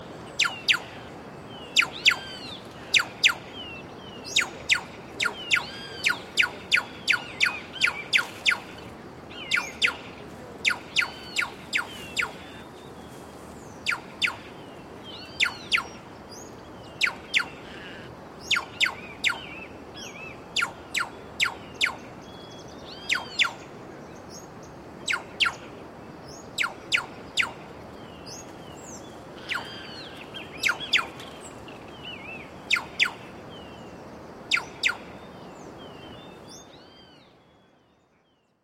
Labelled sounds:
Plush-crested Jay (Cyanocorax chrysops)
- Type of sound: call
- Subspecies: chrysops
- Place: Sendero Macuco, Parque Nacional Iguazú, Misiones, Argentina
- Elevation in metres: 190
- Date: 2017-10-30 16:00